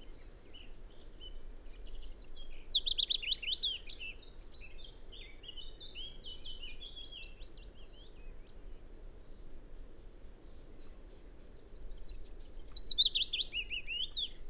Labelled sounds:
Willow Warbler (Phylloscopus trochilus)
- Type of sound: song